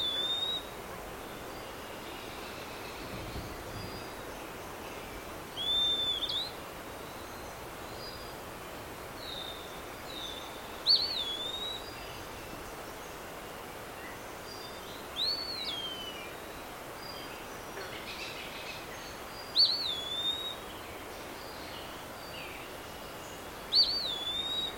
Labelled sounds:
Eastern Wood Pewee (Contopus virens)
- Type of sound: song